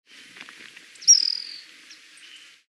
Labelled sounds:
Plain Inezia (Inezia inornata)
- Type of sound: call
- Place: 20 km west of Taco Pozo, Salta, Argentina
- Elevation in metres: 20
- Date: 2013-10-23 17:00